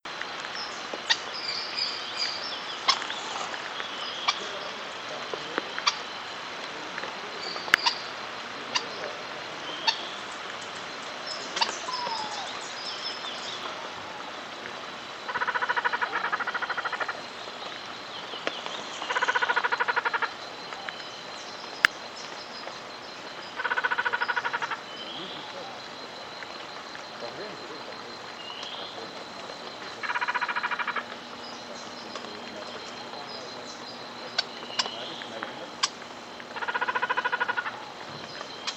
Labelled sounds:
Dusky Spinetail (Synallaxis moesta)
- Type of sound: call
- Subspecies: brunneicaudalis
- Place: Wildsumaco, 5km NW Guagua Sumaco, Napo, Ecuador
- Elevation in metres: 1500
- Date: 2011-05-11 8:20